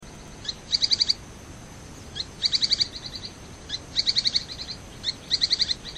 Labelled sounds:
Spix's Spinetail (Synallaxis spixi)
- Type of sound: song
- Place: Banhado do Maçarico region, Rio Grande, Rio Grande do Sul, Brazil
- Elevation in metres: 3
- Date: 2012-02-07 08:00
- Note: After playback; in bushes amidst grasslands and wetlands